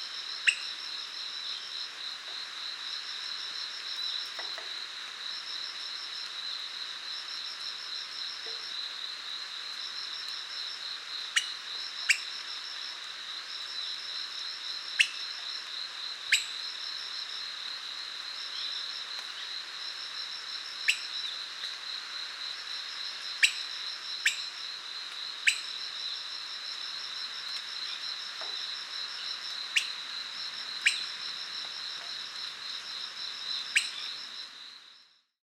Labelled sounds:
Okinawa Woodpecker (Dendrocopos noguchii)
- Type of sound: call